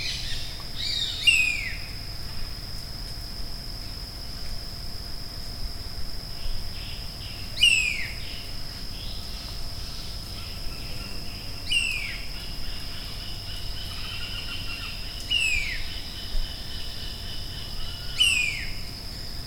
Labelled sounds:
Grey-lined Hawk (Buteo nitidus)
- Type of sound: call